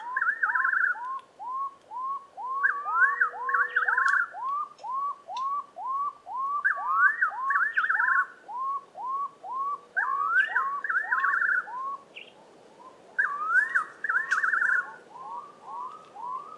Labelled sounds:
Fiery-necked Nightjar (Caprimulgus pectoralis)
- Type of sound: call, song
- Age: adult
- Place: 12 Willeton Road (near Makhanda), Western District, Eastern Cape, South Africa
- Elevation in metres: 600
- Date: 2022-07-31 04:00
- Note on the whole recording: At least 3 Fiery-necked Nightjars heard calling at 4.00 am on a calm winter's morning. In the beginning of this clip one bird is singing the repetitive song while another is making the 'wok-wok-wok' call. After a while a third bird joins in a does the 'wok' call and then the song